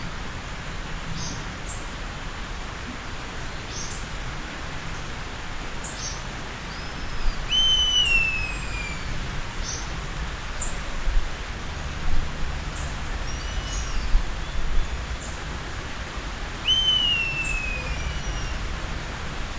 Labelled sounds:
Grey-lined Hawk (Buteo nitidus)
- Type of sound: song